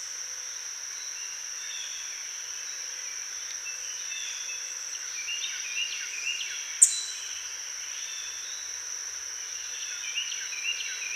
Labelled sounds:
Grey Catbird (Dumetella carolinensis)
- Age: juvenile
- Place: Lower Moreland (near Huntingdon Valley), Montgomery, Pennsylvania, United States
- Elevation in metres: 40
- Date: 2013-07-07 09:00